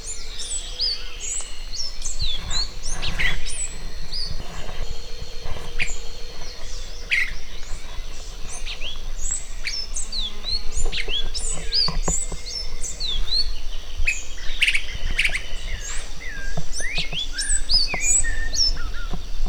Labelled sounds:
Crimson-collared Tanager (Ramphocelus sanguinolentus)
- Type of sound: song
- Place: Pooks Hill Lodge (near Springfield), Cayo District, Belize
- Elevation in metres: 90
- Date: 2023-04-22 05:36